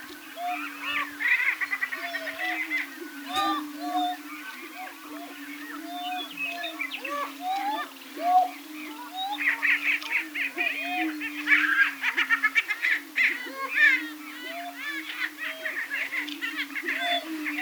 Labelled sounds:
Greater Prairie Chicken (Tympanuchus cupido)